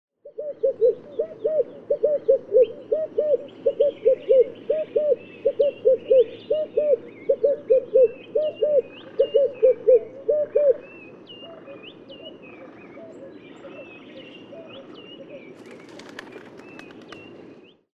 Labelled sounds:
Red-eyed Dove (Streptopelia semitorquata)
- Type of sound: song
- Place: Serrekunda, Kanifing Municipal Council, Banjul, Gambia
- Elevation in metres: 0
- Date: 2018-06-18 06:45